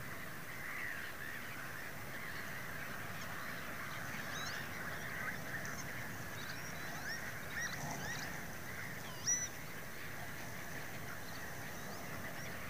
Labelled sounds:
Northern Lapwing (Vanellus vanellus)